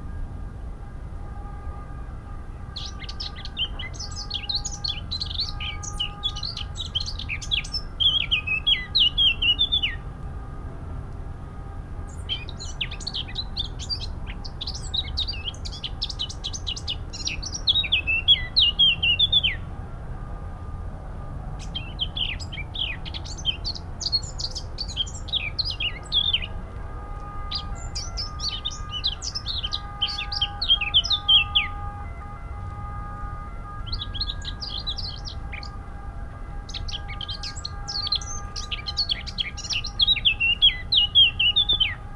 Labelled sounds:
Eurasian Blackcap (Sylvia atricapilla)
- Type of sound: song